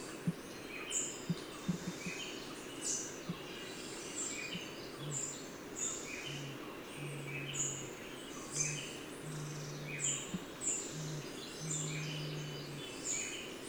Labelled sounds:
Horned Guan (Oreophasis derbianus)